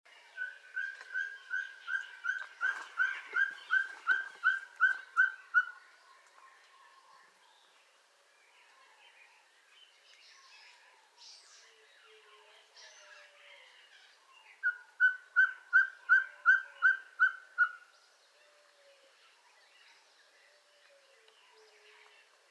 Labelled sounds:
Ferruginous Pygmy Owl (Glaucidium brasilianum)
- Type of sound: song
- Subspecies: cactorum
- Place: Cañón Cieneguilla, Alamos, Sonora, MX, Mexico
- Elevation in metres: 400
- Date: 2018-07-22 07:24
- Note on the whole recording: not seen; interval shortened after 1:08 by about five minutes, another in the background, called number 2, of which there are two recordings, XC447869 and XC447872